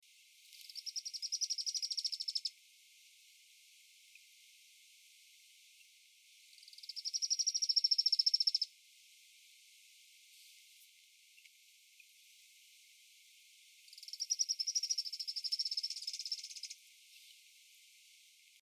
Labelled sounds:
White-browed Spinetail (Hellmayrea gularis)
- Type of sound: song
- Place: Paramo Bordoncillo Santiago, Putumayo, Colombia
- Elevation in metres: 3200
- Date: 2017-08-26 16:00